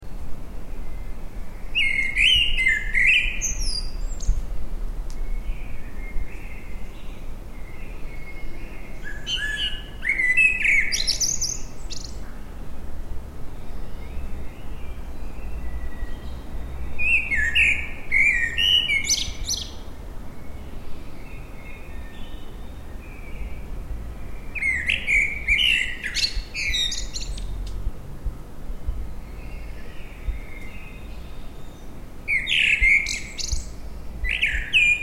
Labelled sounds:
Common Blackbird (Turdus merula)
- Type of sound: song
- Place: Brussels, Belgium
- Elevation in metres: 88
- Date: 2011-05-02 06:15